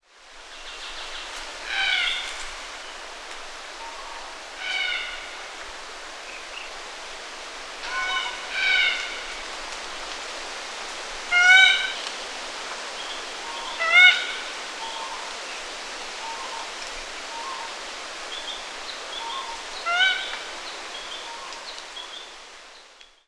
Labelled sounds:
Red-tailed Black Cockatoo (Calyptorhynchus banksii)
- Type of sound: call
- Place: Kakadu, West Arnhem Shire, Northern Territory, Australia
- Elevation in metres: 50
- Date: 2014-07-13 10:30